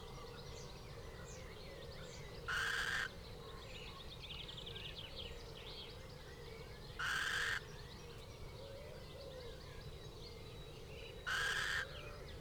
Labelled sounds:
Little Owl (Athene noctua)
- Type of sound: call
- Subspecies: vidalii
- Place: Ryedale District, (near Helperthorpe), North Yorkshire, England, United Kingdom
- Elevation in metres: 70
- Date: 2019-04-22 05:34
- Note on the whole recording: Little owl call ... not filtered ... pre-amped mics in SASS ... background noise ... recorded close to little owl nest site ... taken from extended recording